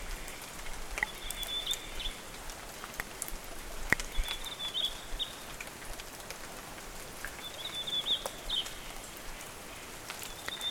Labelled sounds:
Glossy-black Thrush (Turdus serranus)
- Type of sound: song